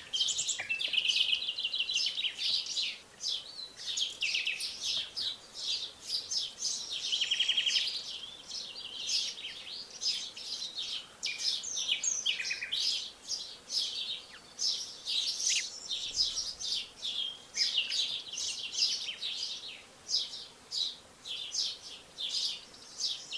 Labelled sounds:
House Sparrow (Passer domesticus)